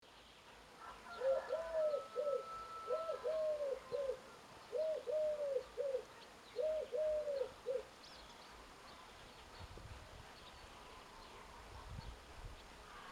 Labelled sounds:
Eurasian Collared Dove (Streptopelia decaocto)
- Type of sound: song
- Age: adult
- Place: Toky, Pidvolochys'kyi district, Ternopil's'ka oblast, Ukraine
- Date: 2022-05-01 17:19